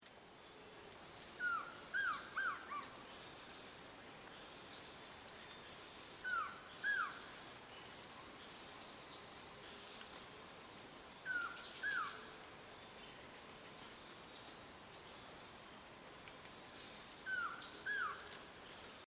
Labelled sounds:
Collared Trogon (Trogon collaris)
- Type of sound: song
- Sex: male
- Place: Parque Nacional Sierra de Agalta, sector Talgua, Olancho, Honduras
- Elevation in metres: 650
- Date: 2014-02-12 08:00